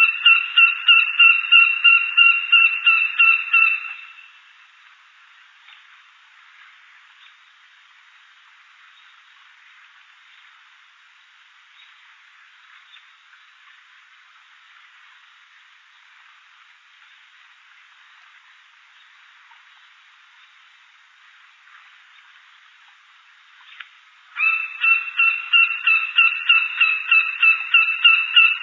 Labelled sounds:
Northern Goshawk (Accipiter gentilis)
- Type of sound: alarm call